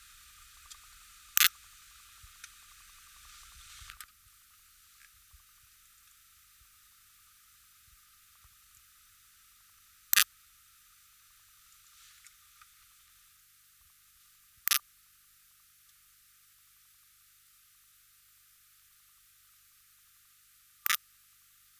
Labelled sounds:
Similar Bright Bush-cricket (Poecilimon propinquus)
- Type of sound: calling song
- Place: Evvoia, Gymnon, oestl. Halkis, Greece
- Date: 1980-06-16 22:30